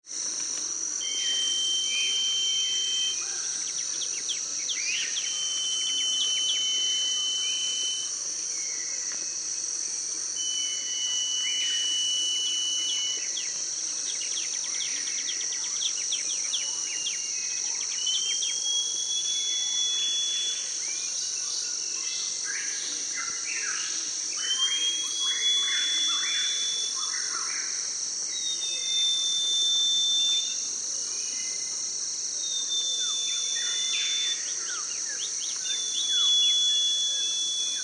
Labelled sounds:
Papuan Scrub Robin (Drymodes beccarii)
- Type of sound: song
- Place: Taja, Papua, Indonesia
- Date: 2009-08-05